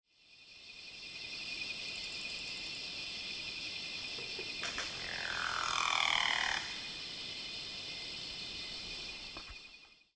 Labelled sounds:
Highland Guan (Penelopina nigra)
- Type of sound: call
- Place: Montaña La Estrechura o Crudeza, Guata, Olancho, Honduras
- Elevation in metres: 1400
- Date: 2013-05-03 18:30